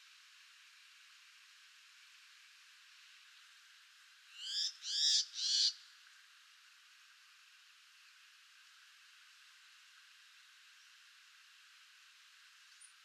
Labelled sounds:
Hutton's Vireo (Vireo huttoni)